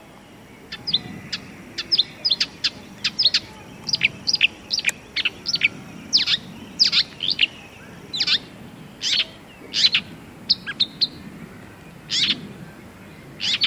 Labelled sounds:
Marsh Warbler (Acrocephalus palustris)
- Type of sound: song
- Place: Zabrze, Zabrze, śląskie, Poland
- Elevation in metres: 3
- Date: 2015-06-20 20:00
- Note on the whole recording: Bird slow down after taking atention for him. Song one time sounded like Acrocephalus paludicola, but bird didn't reperat thes phrase during recording